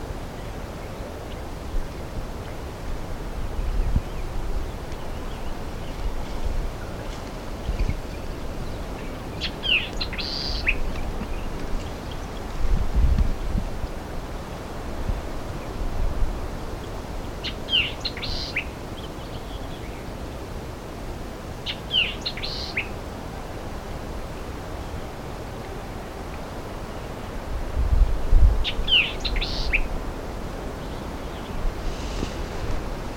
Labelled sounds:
White-eyed Vireo (Vireo griseus)
- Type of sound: song